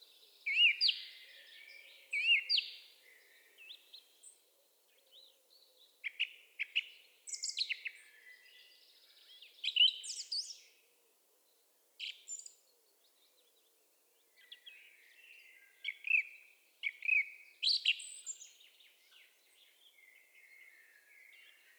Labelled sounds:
Song Thrush (Turdus philomelos)
- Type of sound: song